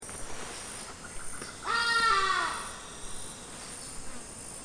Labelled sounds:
Hadada Ibis (Bostrychia hagedash)
- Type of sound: flight call, song
- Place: Lobeke National park, trail to gran savana, second point of recording., Cameroon
- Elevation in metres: 460
- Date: 2019-03-14 10:00
- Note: Same males as XC489853, but 7 minutes later